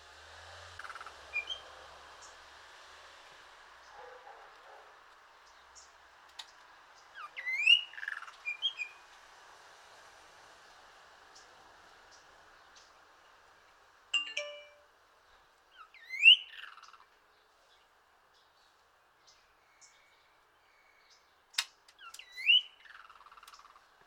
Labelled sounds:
Blue Mockingbird (Melanotis caerulescens)
- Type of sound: song